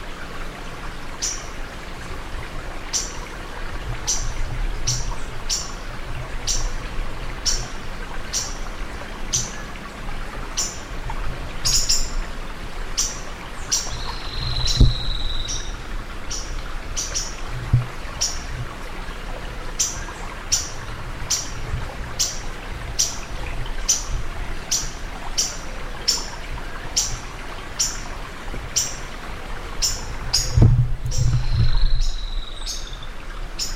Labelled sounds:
Buff-browed Foliage-gleaner (Syndactyla rufosuperciliata)
- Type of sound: call, song
- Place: Nova Veneza, Nova Veneza, Santa Catarina, Santa Catarina, Brazil
- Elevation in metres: 160
- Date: 2014-07-21 17:30
- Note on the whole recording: Distance to microphone 7 m. Submontane forest